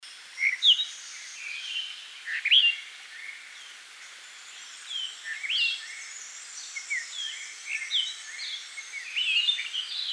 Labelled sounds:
Cape Robin-Chat (Cossypha caffra)
- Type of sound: song
- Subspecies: caffra
- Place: De Hel Nature Area (near Cape Town), Western Cape, South Africa
- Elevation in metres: 190
- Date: 2019-10-20 06:27